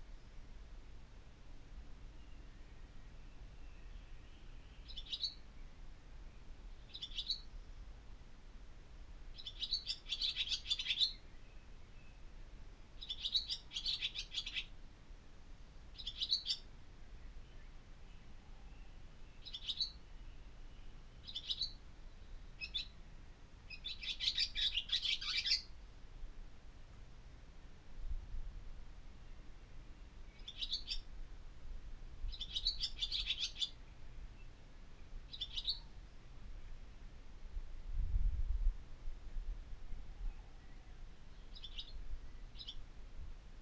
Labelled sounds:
Barn Swallow (Hirundo rustica)